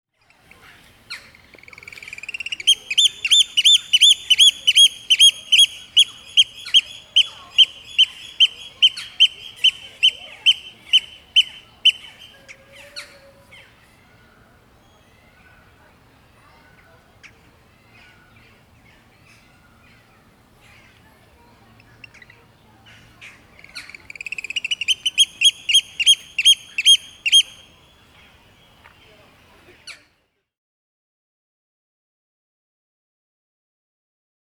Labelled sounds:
Eurasian Oystercatcher (Haematopus ostralegus)
- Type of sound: song
- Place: Helsinki, Helsinki, Uusimaa, Finland
- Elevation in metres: 20
- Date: 2018-07-04 18:00